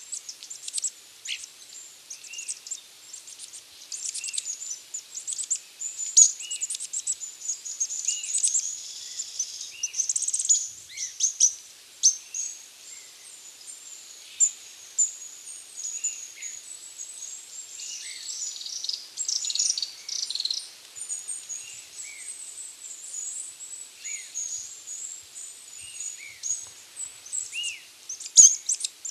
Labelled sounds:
Thorn-tailed Rayadito (Aphrastura spinicauda)
- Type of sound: call